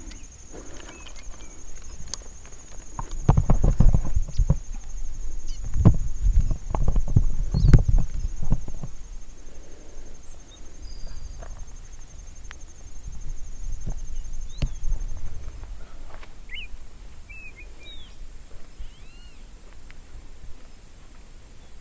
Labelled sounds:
Ibera Seedeater (Sporophila digiacomoi)